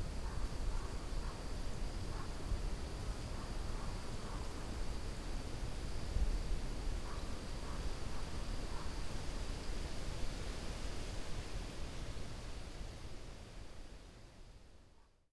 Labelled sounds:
Northern Raven (Corvus corax)
- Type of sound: call